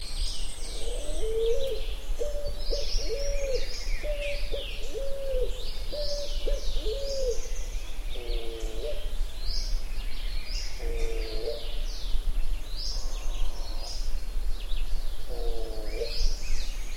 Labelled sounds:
Picazuro Pigeon (Patagioenas picazuro)
- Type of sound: song
- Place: Estação Ecológica Mata Preta, Abelardo Luz, Santa Catarina, Brazil
- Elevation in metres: 950
- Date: 2013-12-17 10:00